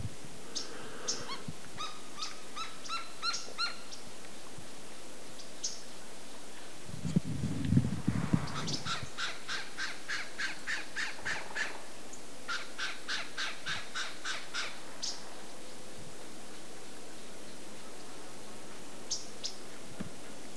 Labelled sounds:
Gila Woodpecker (Melanerpes uropygialis)
- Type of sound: call
- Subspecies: uropygialis
- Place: Bill Williams River NWR, Arizona, United States
- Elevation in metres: 140
- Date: 2015-01-05 10:30
- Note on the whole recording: Atypical horse natural call of a male calling from a cottonwood tree in the middle of cottonwood/willow riparian area. Second individual calling in the background. Both individuals were moving around together. Ladder-backed Woodpecker drumming in the background. Recording amplified and clipped. Recording XC209543 and XC209545 are also from this longer clip